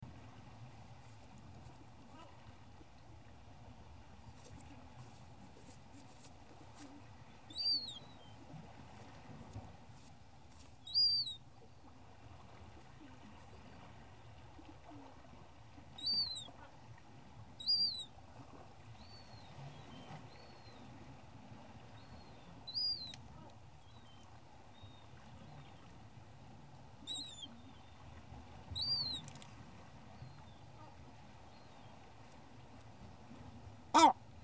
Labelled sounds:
Yellow-legged Gull (Larus michahellis)
- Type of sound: alarm call, begging call
- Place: Rhodes (near Lindos), Southern Aegean, Egeo, Greece
- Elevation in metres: 40
- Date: 2018-11-06 19:00
- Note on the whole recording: european-herring-gull-larus-argentatus?